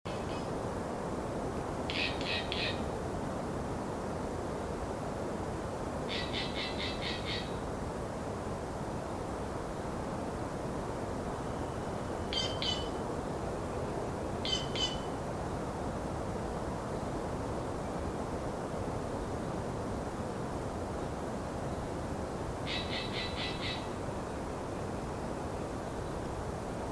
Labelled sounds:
Inca Jay (Cyanocorax yncas)